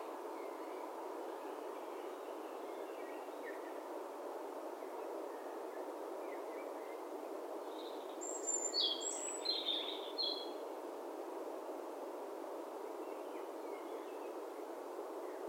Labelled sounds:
European Robin (Erithacus rubecula)
- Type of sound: song